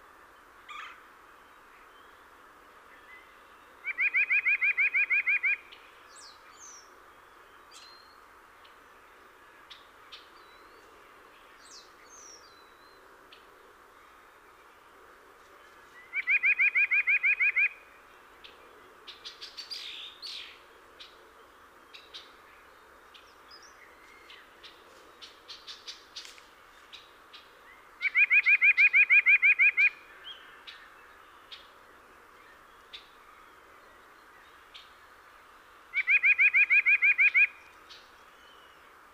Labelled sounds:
White-breasted Nuthatch (Sitta carolinensis)
- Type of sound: song